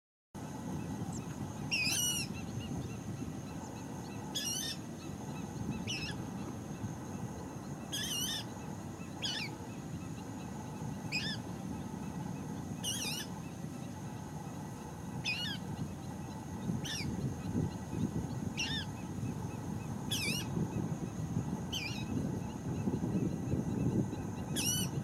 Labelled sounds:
Eurasian Coot (Fulica atra)
- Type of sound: call
- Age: juvenile
- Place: Akrotiri, Limasol, Cyprus
- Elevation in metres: 20
- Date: 2018-05-24 10:00
- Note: Recording of a bird deep in Phragmites reeds at Akrotiri Salt Lake, on 24th May 2018. I thought it might be a Water Rail, even a juv. which is a rare breeder here. Or it could even be a Moorhen, but it called continuously and mystified me